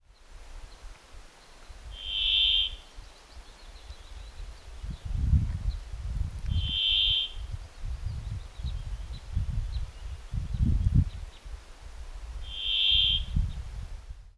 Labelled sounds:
Brambling (Fringilla montifringilla)
- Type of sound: song
- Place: Fjällnäs Härjedalen, Jämtlands län, Sweden
- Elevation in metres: 850
- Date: 2021-06-08 07:00